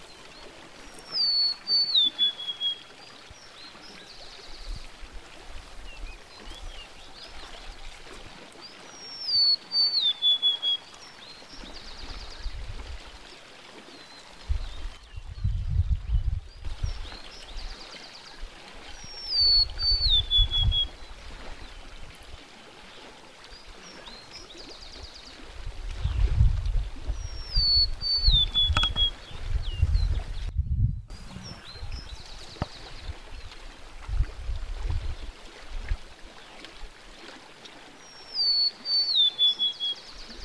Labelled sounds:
Golden-crowned Sparrow (Zonotrichia atricapilla)
- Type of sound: song
- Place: Salmon Lake, Nome Census Area, Alaska, United States
- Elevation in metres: 140
- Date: 2017-06-04 07:30